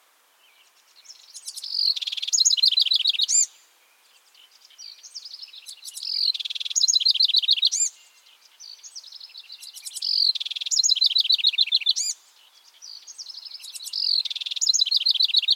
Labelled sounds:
House Wren (Troglodytes aedon)
- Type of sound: song
- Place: Lafayette, Boulder County, Colorado, United States
- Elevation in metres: 1600
- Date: 2018-07-07 05:30
- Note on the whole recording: Note how the bird switches songs midway through the series